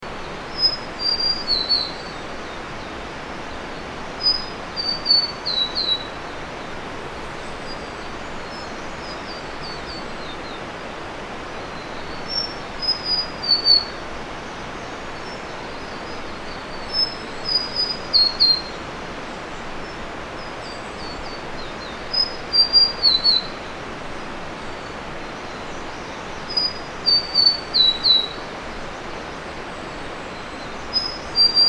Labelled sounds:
Large-billed Leaf Warbler (Phylloscopus magnirostris)
- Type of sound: song
- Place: location in Changqing nature reserve, Shaanxi, China
- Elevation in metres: 1800
- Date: 2012-06-24 08:00